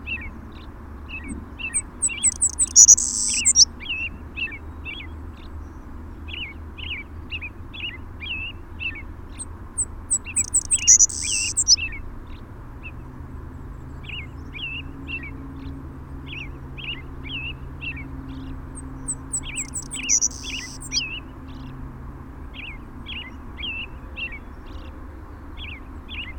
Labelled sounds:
Savannah Sparrow (Passerculus sandwichensis)
- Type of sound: song